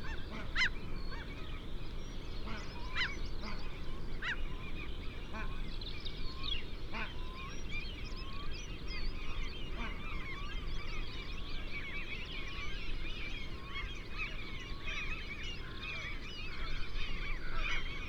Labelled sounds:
Greylag Goose (Anser anser)
- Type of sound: call